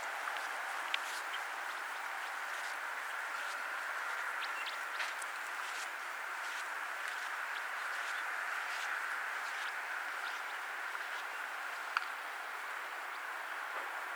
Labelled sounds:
Red Crossbill (Loxia curvirostra)
- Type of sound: call